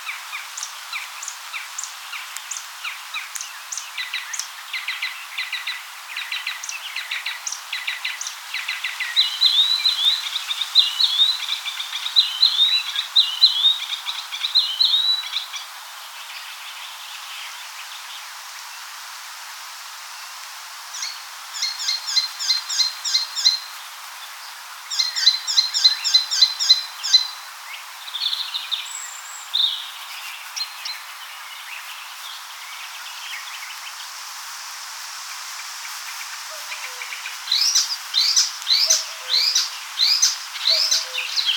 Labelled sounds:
Icterine Warbler (Hippolais icterina)
- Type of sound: song